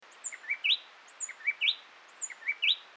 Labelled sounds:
Grey-breasted Wood Wren (Henicorhina leucophrys)
- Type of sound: song
- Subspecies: leucophrys
- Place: Azuay, Ecuador
- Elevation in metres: 2400
- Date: 2006-10-10